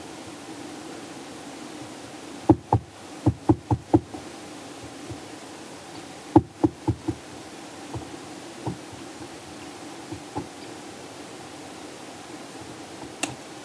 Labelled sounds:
Black Woodpecker (Dryocopus martius)
- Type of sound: drumming